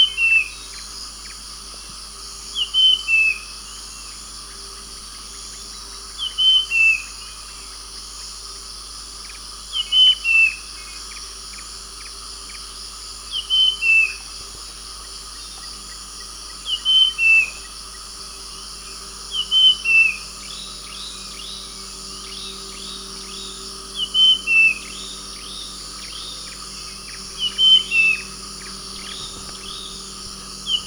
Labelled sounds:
Puff-throated Babbler (Pellorneum ruficeps)
- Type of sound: call